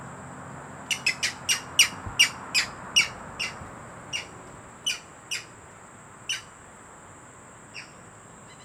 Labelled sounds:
Reed Cormorant (Microcarbo africanus)
- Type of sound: alarm call
- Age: adult
- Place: Jabi Lake, Abuja, Federal Capital Territory, Nigeria
- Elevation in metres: 440
- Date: 2024-01-02 10:00
- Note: Single bird sitting on a tree reacted to a closely approaching raptor. Vocalization with escape take-off